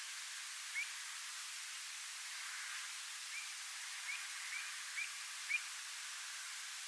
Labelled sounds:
Pied Avocet (Recurvirostra avosetta)
- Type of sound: nocturnal flight call
- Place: Bremerhaven, Bremen, Germany
- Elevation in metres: 10
- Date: 2020-04-25 23:00